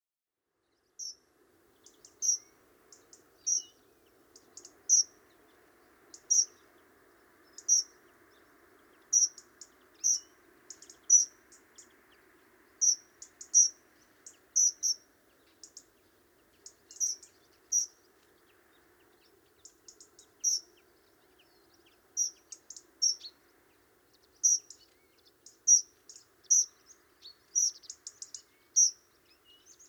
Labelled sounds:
Dunnock (Prunella modularis)
- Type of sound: call
- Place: Ossenisse, Hulst, Zeeland, Netherlands
- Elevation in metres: 0
- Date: 2020-10-09 08:20